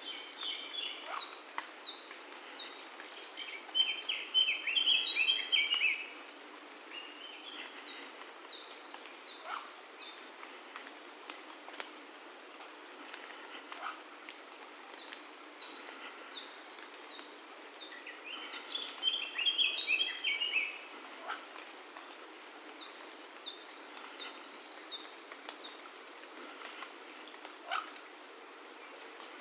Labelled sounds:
Mandarin Duck (Aix galericulata)
- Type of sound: alarm call
- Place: Buros, Pyrénées-Atlantiques, Nouvelle-Aquitaine, France
- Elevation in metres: 200
- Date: 2020-07-03 09:00
- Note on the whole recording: Bird on the water, probably having detected me and emitting calls of concern. Take off and last call at the end of the recording